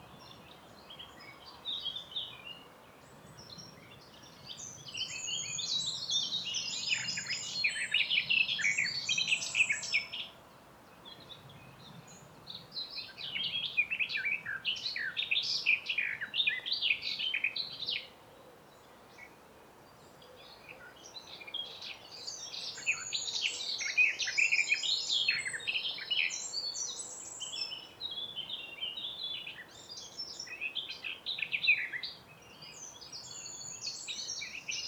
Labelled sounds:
Garden Warbler (Sylvia borin)
- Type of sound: song